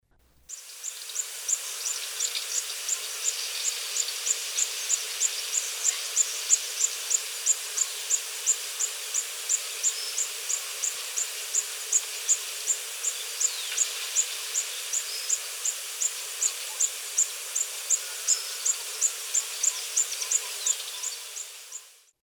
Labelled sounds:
Western Emerald (Chlorostilbon melanorhynchus)
- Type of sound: song
- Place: Pichincha: La Buena Esperanza, Tumbaco, Ecuador
- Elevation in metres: 2300
- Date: 1993-09-06